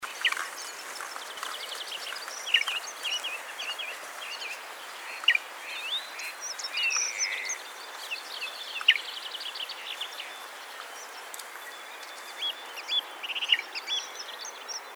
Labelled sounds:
New Zealand Fernbird (Poodytes punctatus)
- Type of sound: song
- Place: Tokaanu, Taupo District, Waikato, New Zealand
- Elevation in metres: 360
- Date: 2014-11-14 13:00
- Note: Probably response to playback from a bird that had been carrying food to a nest in a grassy marsh patch with shrubs around edge. Vocalization was given as the bird was about 2m up inside shrub. Sound of interest is the rich 'chup'rt' given five times in the cut